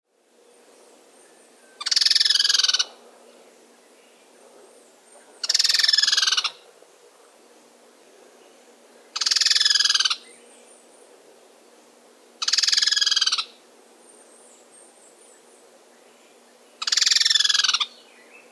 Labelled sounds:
Striped Treehunter (Thripadectes holostictus)
- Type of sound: call
- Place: Reserva Rio Blanco, Aguas de Manizales, Manizales, Colombia
- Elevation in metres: 2600
- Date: 2017-02-05 07:47